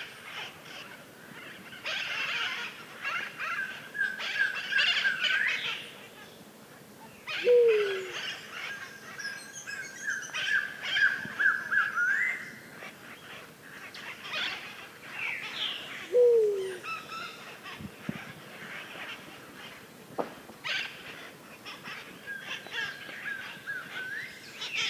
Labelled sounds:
Ochre-bellied Dove (Leptotila ochraceiventris)
- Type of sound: song